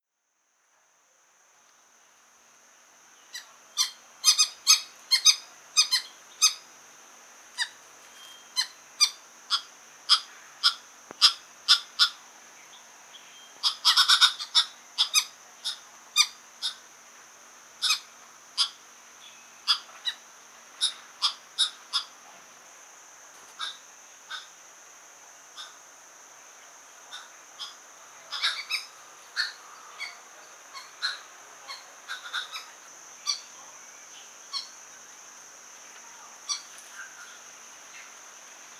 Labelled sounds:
Green Wood Hoopoe (Phoeniculus purpureus)
- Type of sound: call, song
- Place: Serrekunda, Kanifing Municipal Council, West Coast Region, Gambia
- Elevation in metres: 10
- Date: 2018-10-20 14:24